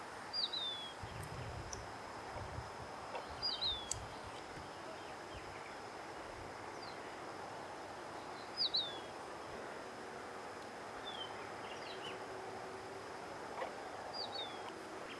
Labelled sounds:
Plumbeous Kite (Ictinia plumbea)
- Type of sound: song
- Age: adult
- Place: Parque Estadual Altamiro de Moura Pacheco, Goianápolis, Goiás, Brazil
- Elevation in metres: 800
- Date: 2022-11-20 9:03
- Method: in the hand